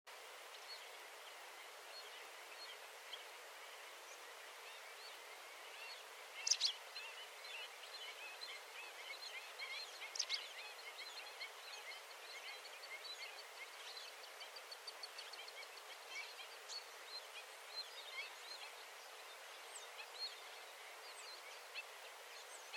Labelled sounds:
Black-winged Stilt (Himantopus himantopus)
- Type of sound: flight call
- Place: dehesa de abajo, puebla del río, sevilla, andalucía, Spain
- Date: 2015-11-06